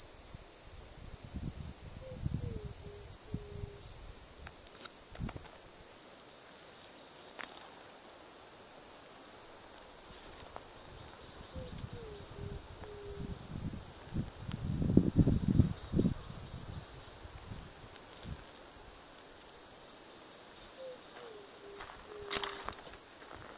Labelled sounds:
Caribbean Dove (Leptotila jamaicensis)
- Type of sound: song
- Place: Parque Natural Petenes-ría Celestún, Yucatan, Mexico
- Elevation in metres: 0
- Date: 2014-06-27 09:00